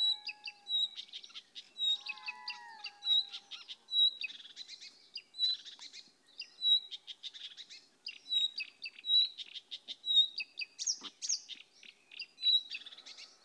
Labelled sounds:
Blyth's Reed Warbler (Acrocephalus dumetorum)
- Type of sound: song